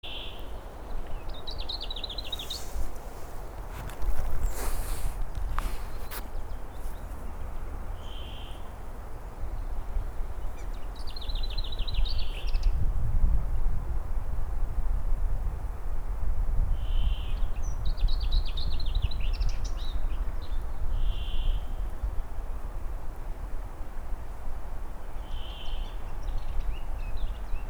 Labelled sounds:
Lesser Whitethroat (Curruca curruca)
- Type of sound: song
- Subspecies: blythi
- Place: Noyabrsk, Gorod Noyabr'sk, Yamalo-Nenetskiy, Russian Federation
- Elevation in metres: 100
- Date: 2018-06-03 12:30